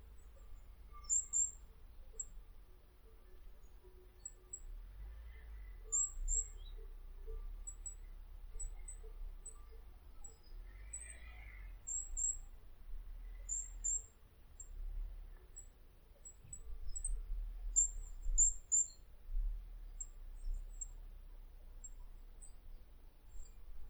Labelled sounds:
Goldcrest (Regulus regulus)
- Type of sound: call